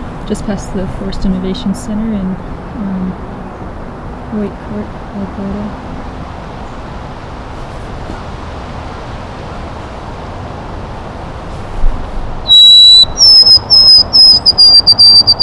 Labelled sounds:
White-throated Sparrow (Zonotrichia albicollis)
- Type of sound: song